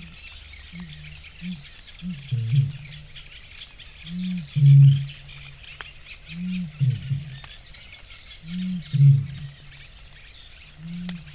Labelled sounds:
Eurasian Bittern (Botaurus stellaris)
- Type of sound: song